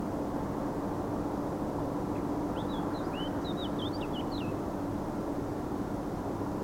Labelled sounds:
Eurasian Blackcap (Sylvia atricapilla)
- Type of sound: nocturnal flight call
- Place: Mouroux, Seine-et-Marne, Île-de-France, France
- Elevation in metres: 140
- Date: 2023-04-09 02:00